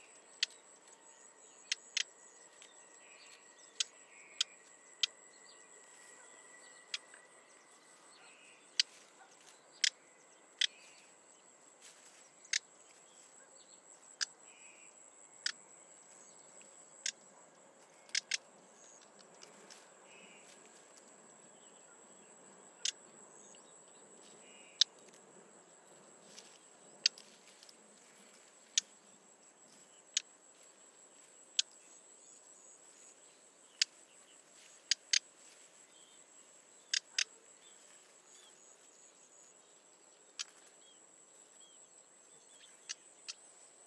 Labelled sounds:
Black-browed Reed Warbler (Acrocephalus bistrigiceps)
- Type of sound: call